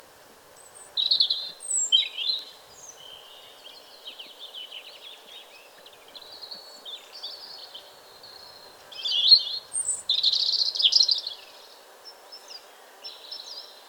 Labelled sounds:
European Robin (Erithacus rubecula)
- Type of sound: song
- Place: Campoussy, Pyrénées-Orientales, Occitanie, France
- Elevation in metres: 700
- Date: 2019-04-02 08:30